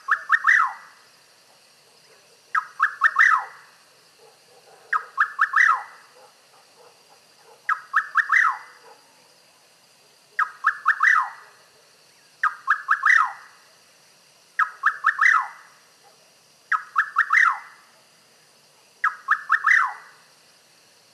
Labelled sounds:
Rufous Nightjar (Antrostomus rufus)
- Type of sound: song